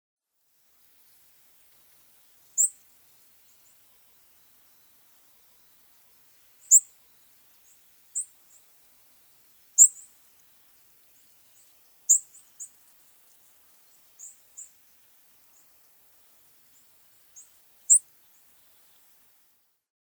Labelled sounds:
White-crowned Sparrow (Zonotrichia leucophrys)
- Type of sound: call
- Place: Tijuana River Valley, Sunset Park, San Diego, California, United States
- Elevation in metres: 10
- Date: 2021-12-16 06:55
- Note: 1/2 dozen present